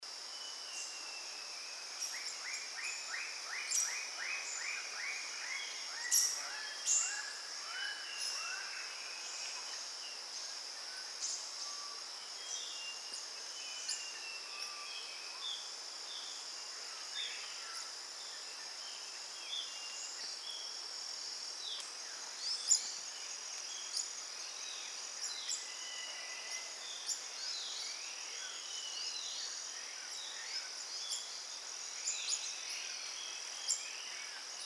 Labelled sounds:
Fairy Lorikeet (Charmosynopsis pulchella)
- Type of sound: call
- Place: Tanah Rubu, Manokwari Regency, West Papua, Indonesia
- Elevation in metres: 1700
- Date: 2018-11-26 09:27